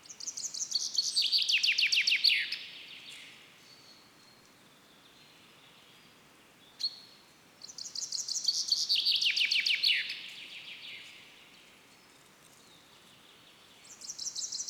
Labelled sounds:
Common Chaffinch (Fringilla coelebs)
- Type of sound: song